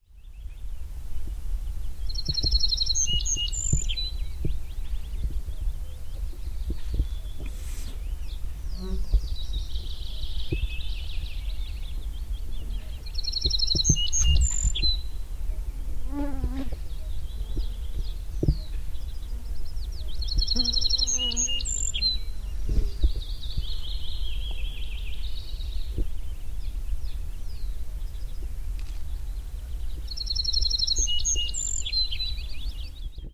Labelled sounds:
Little Bunting (Emberiza pusilla)
- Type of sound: song
- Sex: male
- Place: Sodankylä, Pohjois-Lappi, Lapland, Finland
- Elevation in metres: 180
- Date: 2013-06-14 04:00
- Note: The bird was singing in the typical habitat: a bog with pine and birch. Given coordinates are very rough estimate. Same bird than XC144031